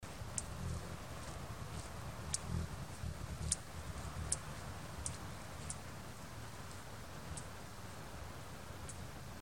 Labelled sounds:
Tyrian Metaltail (Metallura tyrianthina)
- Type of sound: call
- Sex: female
- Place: Provincia de Cañar, Ecuador
- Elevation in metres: 2600
- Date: 2018-12-16 11:00